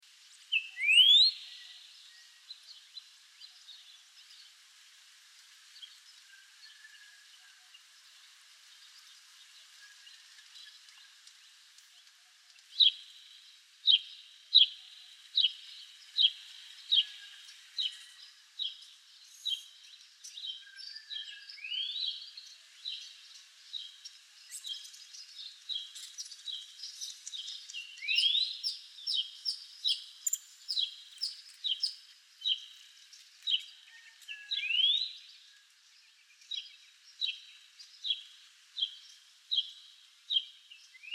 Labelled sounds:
Cinnamon-bellied Saltator (Saltator grandis)
- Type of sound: song
- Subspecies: vigorsii
- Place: Alamos, Sonora, Mexico
- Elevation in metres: 300
- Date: 2019-07-21 09:18
- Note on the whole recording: northern end of range as recent colonist